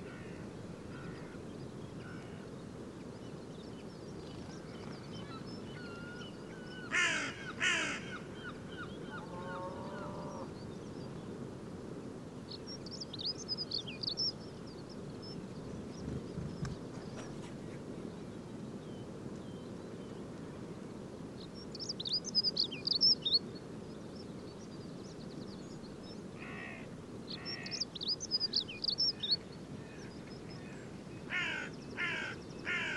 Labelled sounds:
Dunnock (Prunella modularis)
- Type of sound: song